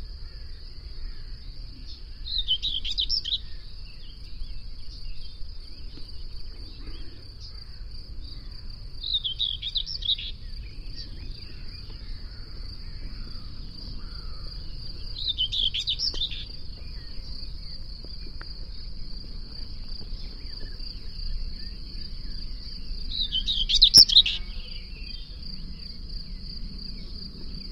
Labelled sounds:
Common Whitethroat (Curruca communis)
- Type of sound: song